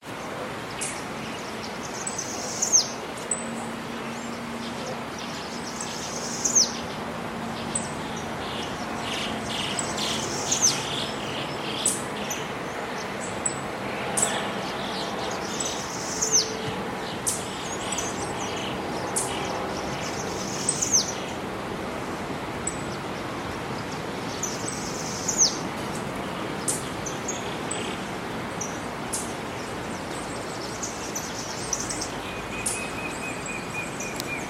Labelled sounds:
Blue-and-white Swallow (Pygochelidon cyanoleuca)
- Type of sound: song
- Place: Ayampe, Manabí, Ecuador
- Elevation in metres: 0
- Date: 2021-12-21 07:30